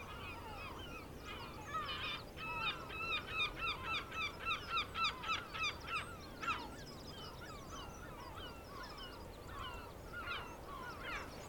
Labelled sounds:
European Herring Gull (Larus argentatus)